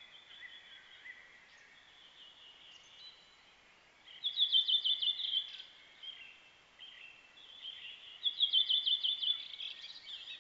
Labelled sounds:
Redwing (Turdus iliacus)
- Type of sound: song